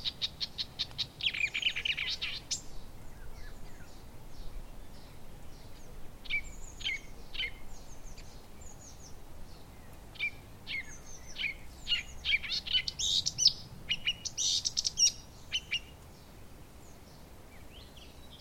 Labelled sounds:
Marsh Warbler (Acrocephalus palustris)